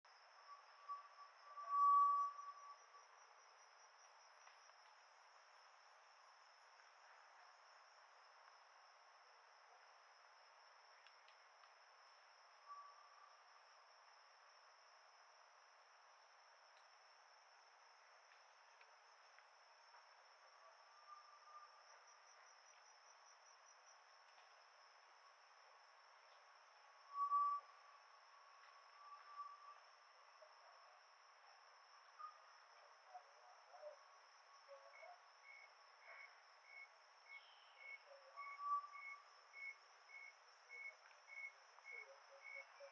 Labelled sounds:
Grey Tinamou (Tinamus tao)
- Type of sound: song
- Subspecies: kleei
- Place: Sadiri Lodge, Bolivia
- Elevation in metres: 900
- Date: 2023-11-04 18:38